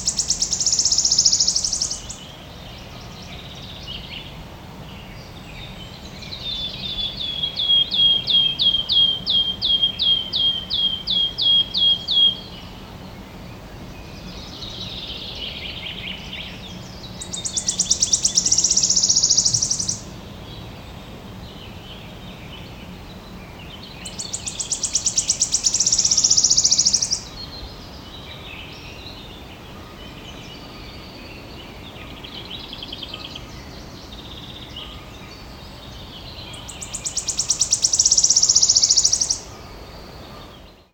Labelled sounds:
Wood Warbler (Phylloscopus sibilatrix)
- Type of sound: song